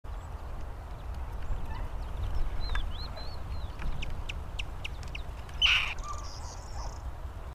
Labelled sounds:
Black-winged Kite (Elanus caeruleus)
- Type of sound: call, flight call
- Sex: female, male
- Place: espartinas, sevilla, andalucía, Spain
- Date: 2017-03-14